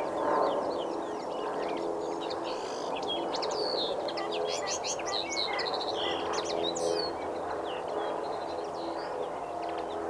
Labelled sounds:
Common Linnet (Linaria cannabina)
- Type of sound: song